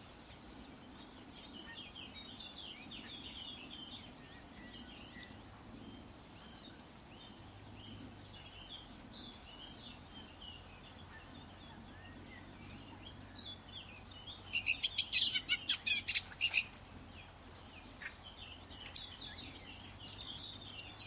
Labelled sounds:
Eurasian Reed Warbler (Acrocephalus scirpaceus)
- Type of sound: song